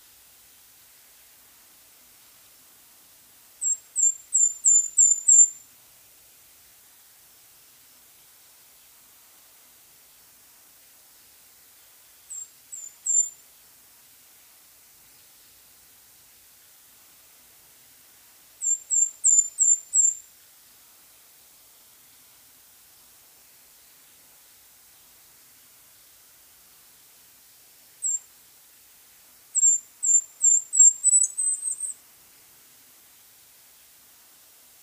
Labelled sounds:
Golden-crowned Kinglet (Regulus satrapa)
- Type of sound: call